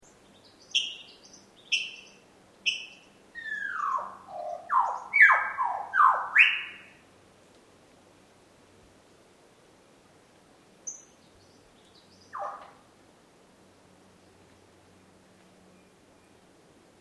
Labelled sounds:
Albert's Lyrebird (Menura alberti)
- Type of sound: call
- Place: Bar Mountain, Border Ranges NP, NSW, Australia
- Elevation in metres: 1137
- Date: 1991-09-12 15:26
- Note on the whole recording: territorial call, then soft mimicry